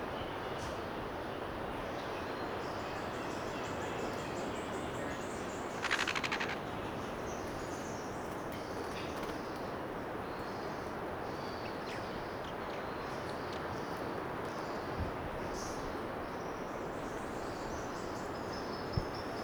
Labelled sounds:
Seychelles Magpie-Robin (Copsychus sechellarum)
- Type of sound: call